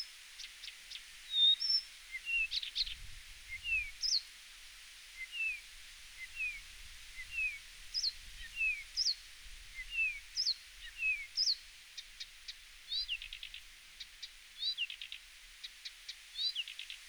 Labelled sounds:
Blyth's Reed Warbler (Acrocephalus dumetorum)
- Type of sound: song